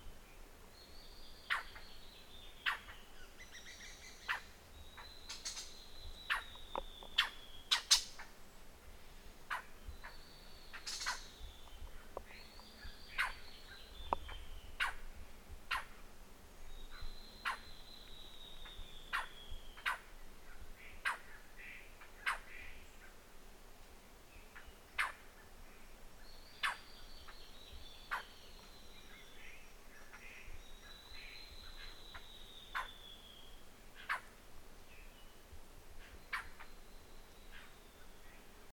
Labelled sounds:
Black-bellied Gnateater (Conopophaga melanogaster)